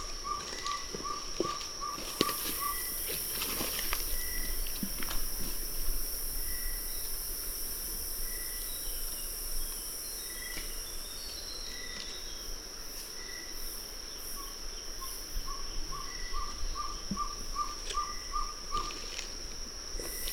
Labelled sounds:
Bar-tailed Trogon (Apaloderma vittatum)
- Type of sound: song